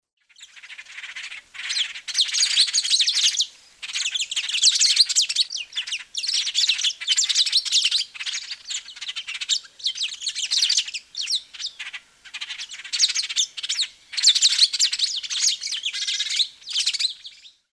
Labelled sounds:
Brown-and-yellow Marshbird (Pseudoleistes virescens)
- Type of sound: call
- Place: Estancia Las Vinchucas, Altona, Tapalque, Buenos Aires, Argentina
- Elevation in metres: 50
- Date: 2004-01-02